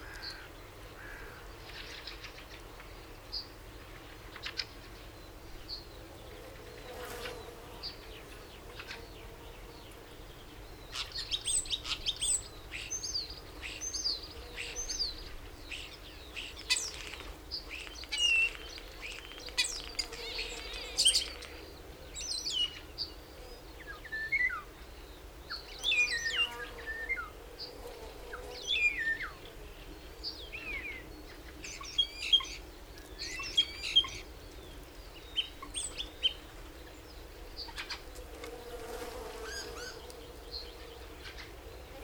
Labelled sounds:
Common Starling (Sturnus vulgaris)
- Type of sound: song